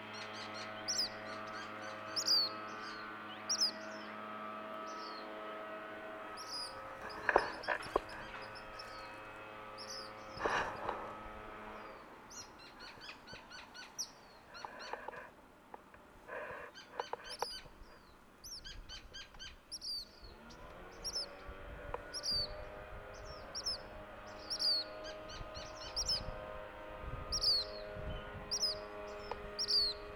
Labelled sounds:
Black Phoebe (Sayornis nigricans)
- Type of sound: song